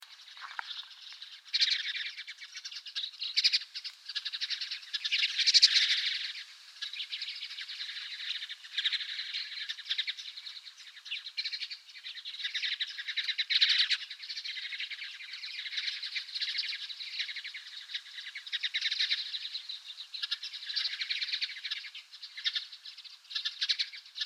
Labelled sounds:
Western Bluebird (Sialia mexicana)
- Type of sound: call
- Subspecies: bairdi
- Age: adult
- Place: Cave Creek Canyon, Main Fork, Chiricahua Mountains, Cochise County, Arizona, United States
- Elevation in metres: 1500
- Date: 2020-12-02 10:58
- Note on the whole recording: wintering flock of about ten foraging 2-7 m up in oak-juniper woodland, feeding on mistletoe; chatter/rattles with a few twangy calls; interval shortened at 1:08, 1:35